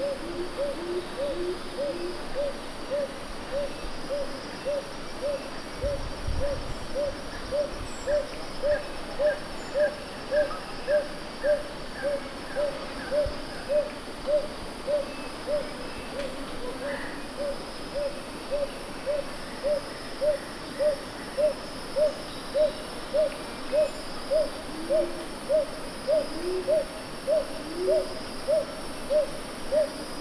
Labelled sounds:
Bronze Ground Dove (Pampusana beccarii)
- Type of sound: song